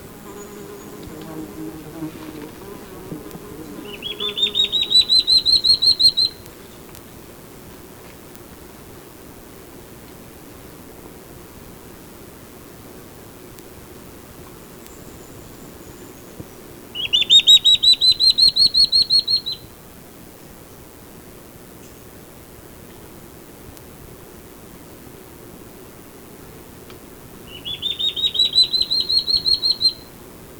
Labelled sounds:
Crescent-faced Antpitta (Grallaricula lineifrons)